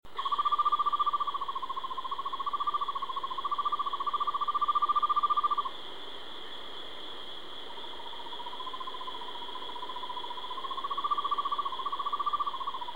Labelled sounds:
Buff-fronted Owl (Aegolius harrisii)
- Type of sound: song
- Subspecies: iheringi
- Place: Mandirituba, PR, Brazil
- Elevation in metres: 925
- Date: 2007-09-05 20:30
- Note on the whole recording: Song, picures and videos were obtained